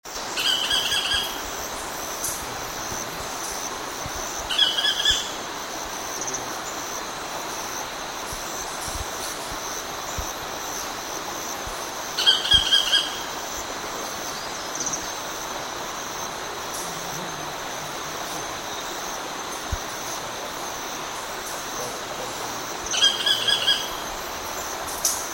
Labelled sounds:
White-eyed Foliage-gleaner (Automolus leucophthalmus)
- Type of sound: song
- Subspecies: leucophthalmus
- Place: Boa Nova, Wet Forest, state of Bahia, Brazil
- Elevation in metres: 700
- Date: 2014-01-16 11:00